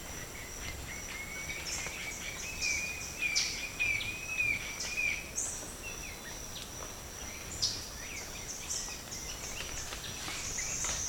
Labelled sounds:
Yellow-throated Antwren (Myrmotherula ambigua)